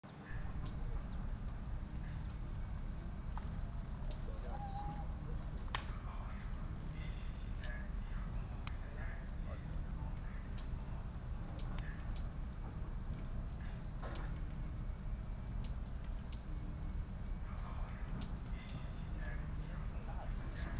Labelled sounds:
Dusky Warbler (Phylloscopus fuscatus)
- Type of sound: call
- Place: Shanghai, Shanghai, China
- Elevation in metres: 0
- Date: 2022-12-03 09:30